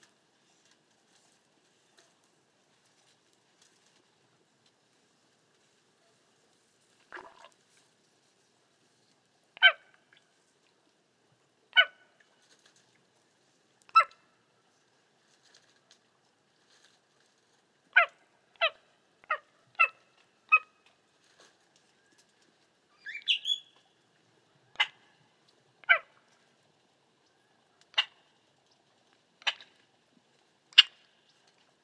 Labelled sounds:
Pied-billed Grebe (Podilymbus podiceps)